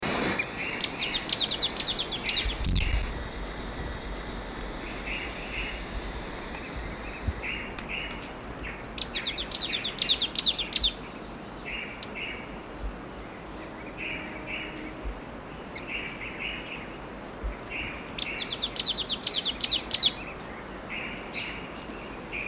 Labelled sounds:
Streak-capped Antwren (Terenura maculata)
- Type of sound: song
- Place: Rio de Janeiro; Itatiaia National Park, Brazil
- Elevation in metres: 1250
- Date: 1997-12-28
- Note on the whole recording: Previously published on AVoCet as AV8534. Certainty: 100%. ID determined by: not specifically indicated; recordist normally sees birds recorded and indicates if any question; matches some XC cuts. GPS: GeoHack